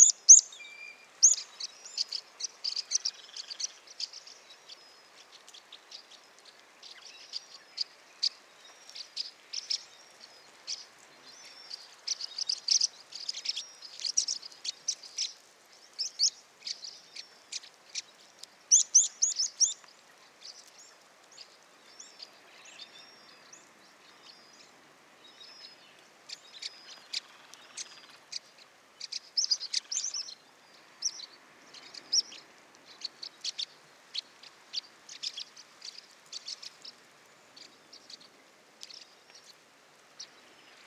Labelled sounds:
European Rock Pipit (Anthus petrosus)